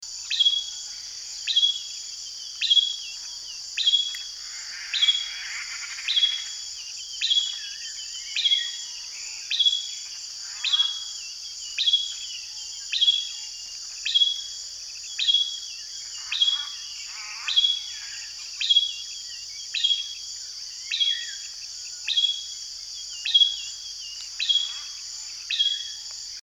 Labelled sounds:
Miombo Wren-Warbler (Calamonastes undosus)
- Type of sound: call
- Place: Mwekera Forestry College, Kitwe, Copperbelt, Zambia
- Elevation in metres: 1200
- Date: 2023-11-05